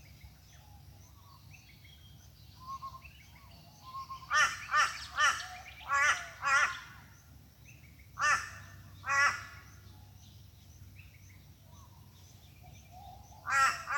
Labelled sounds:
Torresian Crow (Corvus orru)